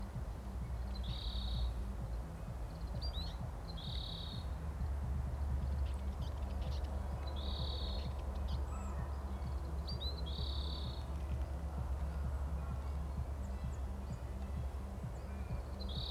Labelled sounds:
Grey-capped Greenfinch (Chloris sinica)
- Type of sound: song
- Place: Siping Botanical Garden, Siping, Jilin, China
- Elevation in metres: 200
- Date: 2023-04-14 08:00